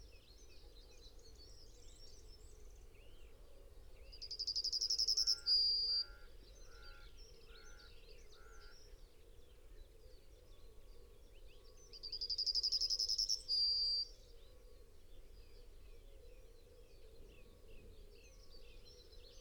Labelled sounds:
Yellowhammer (Emberiza citrinella)
- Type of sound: song